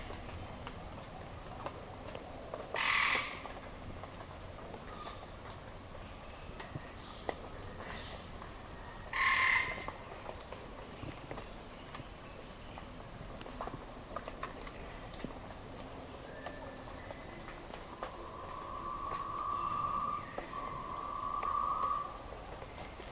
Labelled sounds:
Bismarck Pitta (Erythropitta novaehibernicae)
- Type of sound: call